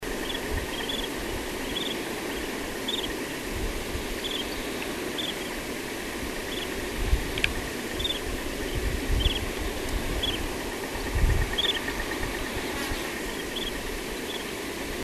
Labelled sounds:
Greater Sand Plover (Charadrius leschenaultii)
- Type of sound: flight call
- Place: Fangyuan Township, Changhua County, Taiwan
- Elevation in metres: 0
- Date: 2012-08-18
- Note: Flight calls given by individuals flying overhead. Kentish Plover is heard at 0:04